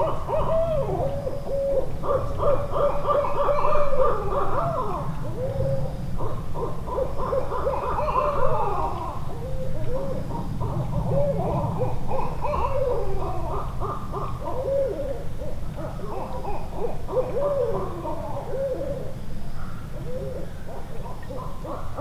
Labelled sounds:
Barred Owl (Strix varia)